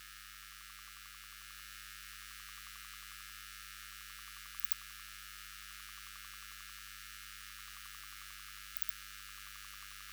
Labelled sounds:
Dodecanese Bright Bush-cricket (Poecilimon deplanatus)